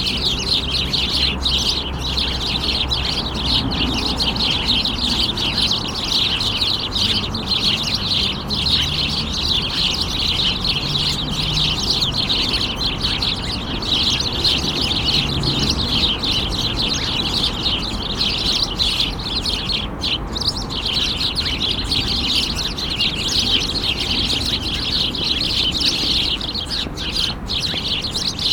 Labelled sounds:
House Sparrow (Passer domesticus)
- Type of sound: choral singing